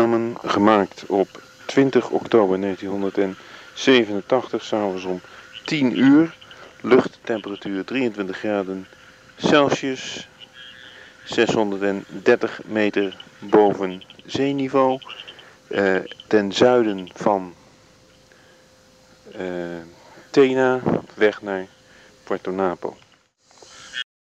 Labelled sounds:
Dendropsophus marmoratus